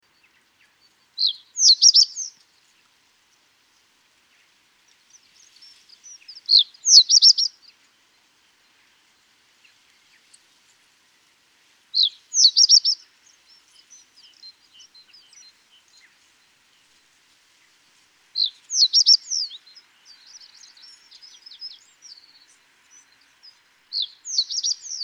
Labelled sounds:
Common Reed Bunting (Emberiza schoeniclus)
- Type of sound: song
- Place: Gentbrugse Meersen (south), Destelbergen, Oost-Vlaanderen, Belgium
- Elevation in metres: 0
- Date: 2015-03-07